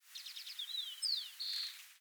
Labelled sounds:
Rufous-collared Sparrow (Zonotrichia capensis)
- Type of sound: call, song, solitary calls
- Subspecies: chilensis
- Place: Av. Los Condores, Farrellones, Chile
- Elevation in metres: 2600
- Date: 2019-08-25 17:30